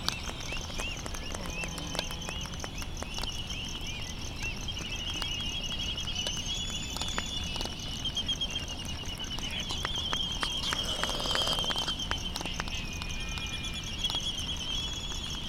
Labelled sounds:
Laysan Albatross (Phoebastria immutabilis)